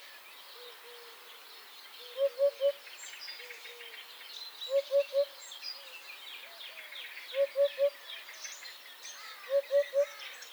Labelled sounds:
Eurasian Hoopoe (Upupa epops)